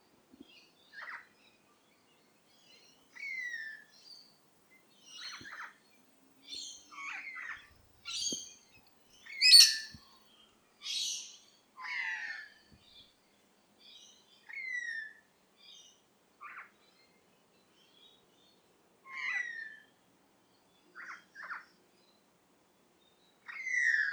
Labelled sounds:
Australian Magpie (Gymnorhina tibicen)
- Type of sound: call